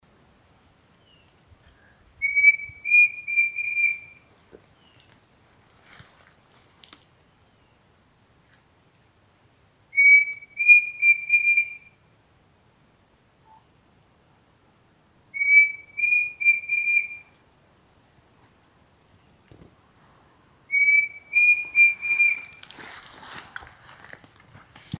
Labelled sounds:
Pavonine Cuckoo (Dromococcyx pavoninus)
- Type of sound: song
- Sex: male
- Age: adult
- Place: Península de Andresito, departamento General Manuel Belgrano, Misiones, Argentina
- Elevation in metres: 240
- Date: 2022-09-05 15:30